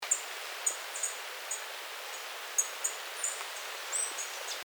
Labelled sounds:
Golden-naped Tanager (Chalcothraupis ruficervix)
- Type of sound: call
- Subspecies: ruficervix
- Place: El 18, Valle del Cauca, Colombia
- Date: 2008-07-17 10:30
- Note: an especially quiet species, all the calls I heard from it were quiet and hard to record